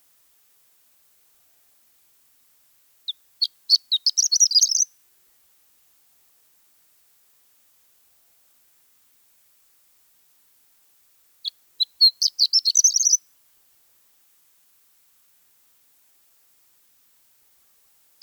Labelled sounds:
Horned Lark (Eremophila alpestris)
- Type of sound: song